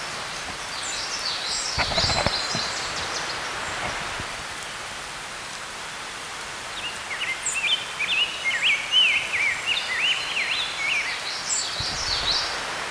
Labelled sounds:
Rose-breasted Grosbeak (Pheucticus ludovicianus)
- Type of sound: song